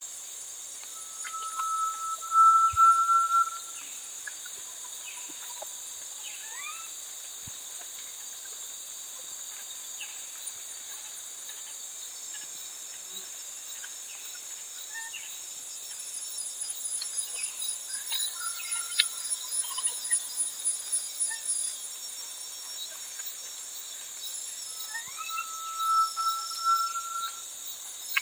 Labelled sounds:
Black-crowned Pitta (Erythropitta ussheri)
- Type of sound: song
- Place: Danum Valley Field Centre, Danum Valley, Sabah, Borneo, Malaysia
- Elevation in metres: 600
- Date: 2009-07-21 11:00